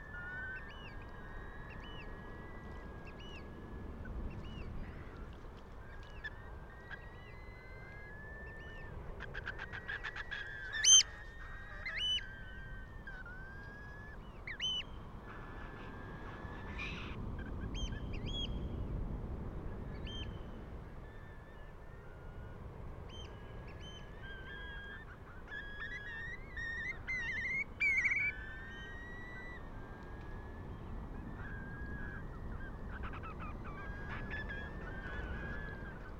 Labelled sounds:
Eurasian Whimbrel (Numenius phaeopus)
- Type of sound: call